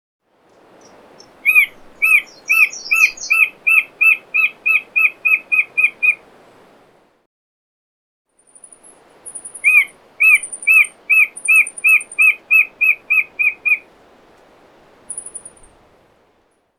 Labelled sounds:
Uniform Antshrike (Thamnophilus unicolor)
- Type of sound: song
- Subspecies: caudatus
- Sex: male
- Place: Kosñipata (near Las Cruces), Provincia de Paucartambo, Cuzco, Peru
- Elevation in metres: 1600
- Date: 2021-09-22 11:20